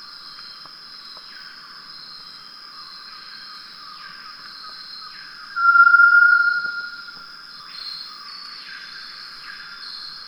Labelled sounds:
Solitary Tinamou (Tinamus solitarius)
- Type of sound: song